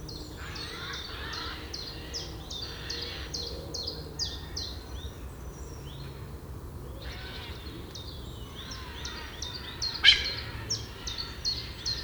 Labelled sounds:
Lady Amherst's Pheasant (Chrysolophus amherstiae)
- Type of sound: call